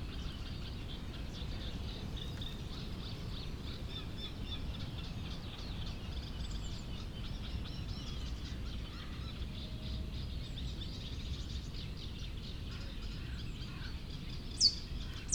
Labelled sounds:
Cetti's Warbler (Cettia cetti)
- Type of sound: song